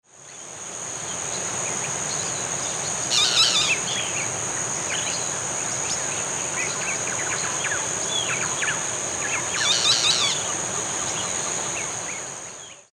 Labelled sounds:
Boat-billed Flycatcher (Megarynchus pitangua)
- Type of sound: call
- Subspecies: pitangua
- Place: Pastaza: 2 km W Canelos, Ecuador
- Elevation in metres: 500
- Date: 1996-09-21 06:10